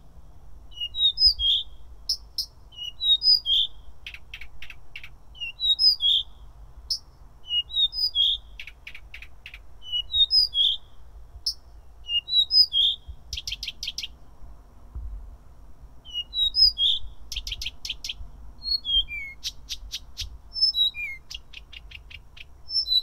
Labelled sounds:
Blyth's Reed Warbler (Acrocephalus dumetorum)